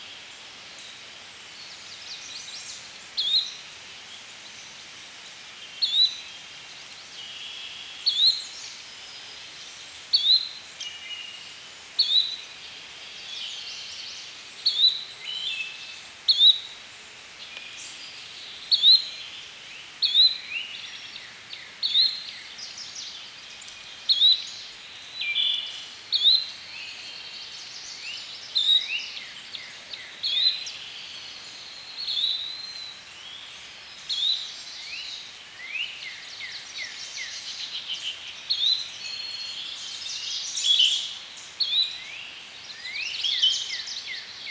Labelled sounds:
Yellow-bellied Flycatcher (Empidonax flaviventris)
- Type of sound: call